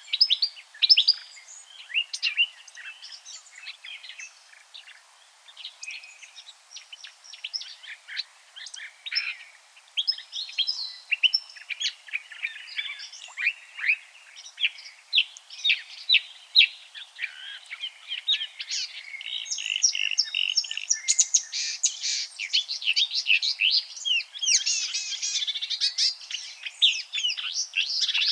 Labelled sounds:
Marsh Warbler (Acrocephalus palustris)
- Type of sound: song